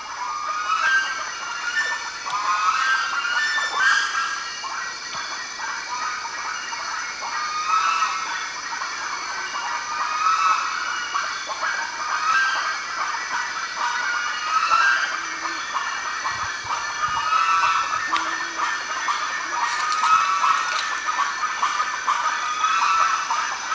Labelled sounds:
Cauca Guan (Penelope perspicax)
- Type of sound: alarm call
- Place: Parque Regional Barbas-Bremen, Filandia, Quindio. Sector Bremen-La Popa, Colombia
- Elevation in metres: 1900
- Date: 2008-02-06 18:25
- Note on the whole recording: OHM23A 1052. Siete individuos en dormidero en yarumos, borde de bosque